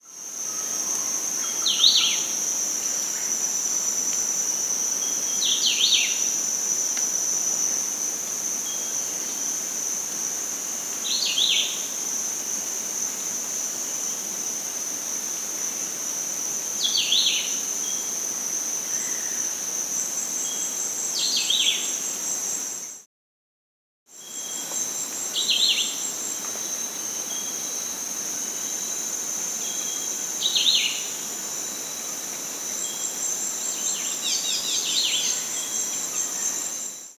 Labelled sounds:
Buff-cheeked Greenlet (Pachysylvia muscicapina)
- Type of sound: call, song
- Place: Porto Alegre camp -- Biological Dynamics of Forest Fragments Project, Brazil
- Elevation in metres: 150
- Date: 2018-07-19 06:33